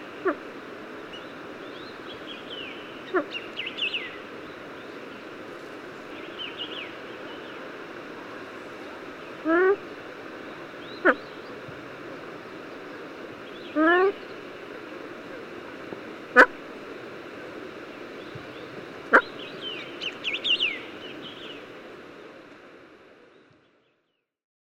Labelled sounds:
Tibetan Eared Pheasant (Crossoptilon harmani)
- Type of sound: call